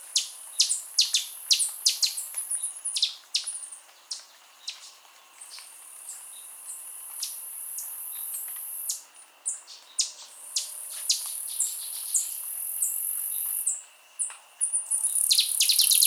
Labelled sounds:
Common Bush Tanager (Chlorospingus flavopectus)
- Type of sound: song